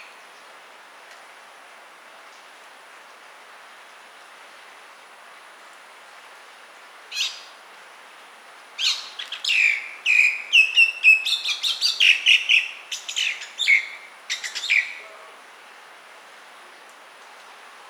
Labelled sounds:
Common Myna (Acridotheres tristis)
- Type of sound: song